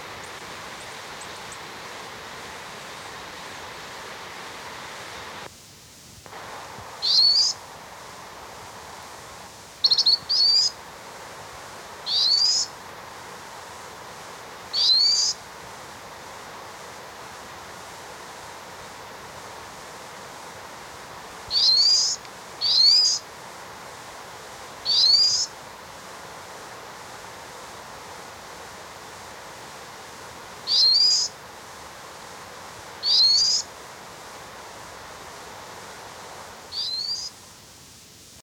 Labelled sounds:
White-banded Tyrannulet (Mecocerculus stictopterus)
- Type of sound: call